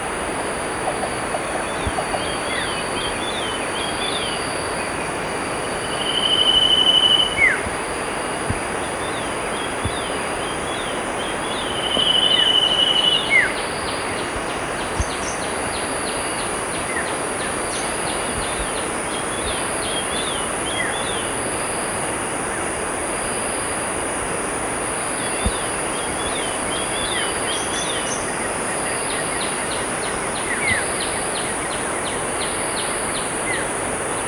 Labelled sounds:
Common Iora (Aegithina tiphia)
- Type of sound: song
- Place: Carita, West Java, Indonesia
- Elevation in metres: 240
- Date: 1996-03-31
- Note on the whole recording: 2 song types